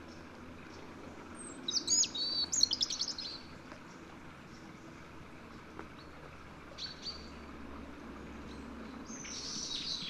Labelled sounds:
European Robin (Erithacus rubecula)
- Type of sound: song